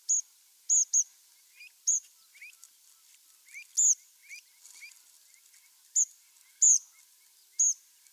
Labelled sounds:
Tree Pipit (Anthus trivialis)
- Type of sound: flight call
- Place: La Capelière, Camargue, France
- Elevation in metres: 0
- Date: 2020-09-01 08:30